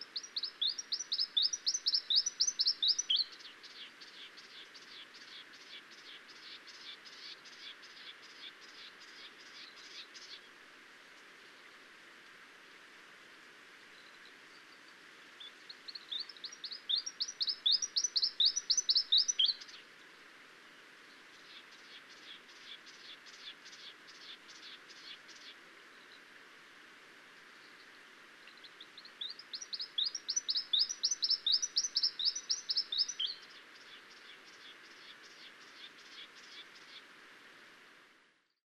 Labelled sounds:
Victorin's Warbler (Cryptillas victorini)
- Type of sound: song